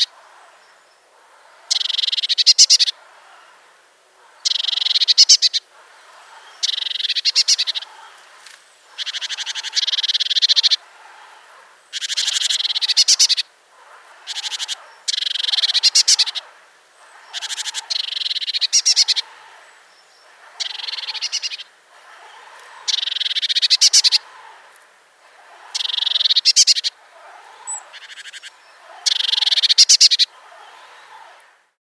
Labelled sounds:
Eurasian Blue Tit (Cyanistes caeruleus)
- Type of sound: alarm call